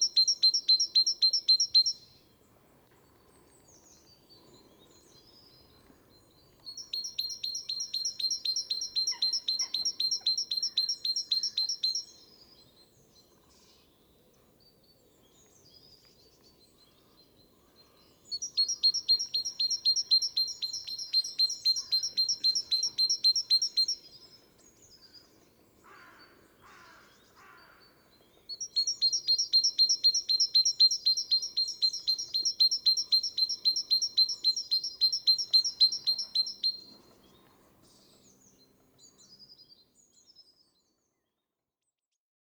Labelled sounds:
Great Tit (Parus major)
- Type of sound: song